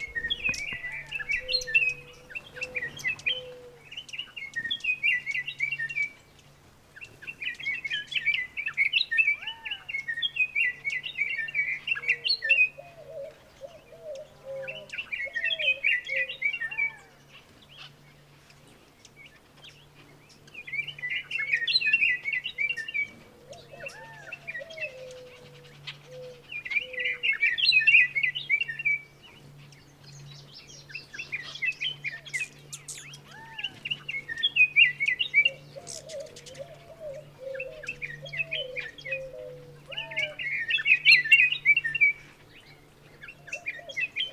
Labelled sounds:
Scott's Oriole (Icterus parisorum)
- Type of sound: song